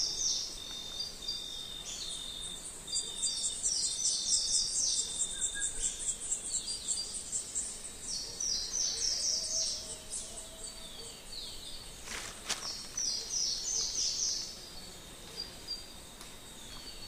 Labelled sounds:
Slate-throated Whitestart (Myioborus miniatus)
- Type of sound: song